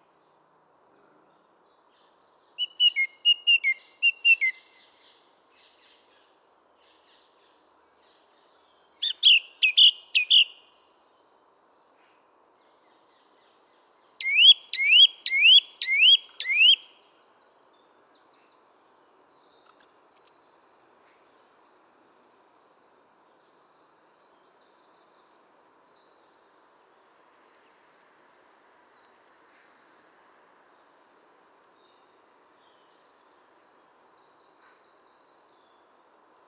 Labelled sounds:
Song Thrush (Turdus philomelos)
- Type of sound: song